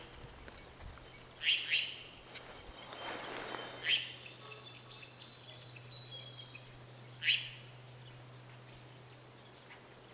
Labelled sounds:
Unicolored Jay (Aphelocoma unicolor)
- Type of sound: call
- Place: Alta Verapaz, Guatemala
- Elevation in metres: 1600
- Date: 2015-12-26 08:30